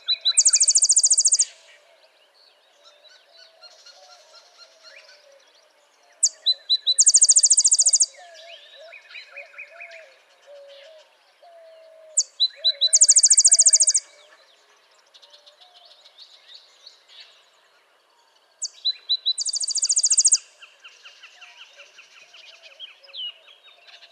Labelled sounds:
Rufous-winged Sparrow (Peucaea carpalis)
- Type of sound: song